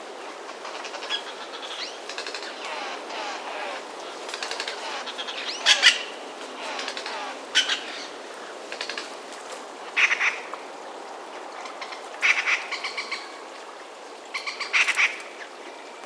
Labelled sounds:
Tufted Jay (Cyanocorax dickeyi)
- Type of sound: call
- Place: Barranca Rancho Liebre, Sinaloa, Mexico
- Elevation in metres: 3000
- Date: 2005-03-21 10:00
- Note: All these noises are Tufted Jay--a mix of loud and soft calls. The loud calls on this cut are among the most common and distinctive for the species, and are a good way to detect its presence at a distance